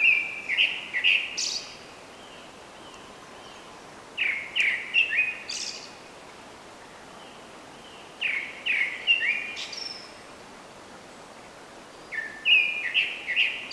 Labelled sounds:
Grey-backed Thrush (Turdus hortulorum)